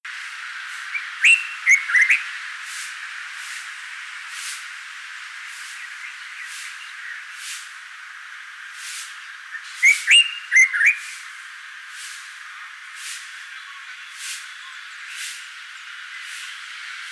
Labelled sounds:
Dark-capped Bulbul (Pycnonotus tricolor)
- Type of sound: song
- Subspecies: layardi
- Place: Research Flats on campus, University of Dar es salaam, Tanzania
- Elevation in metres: 100
- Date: 2018-10-27 06:53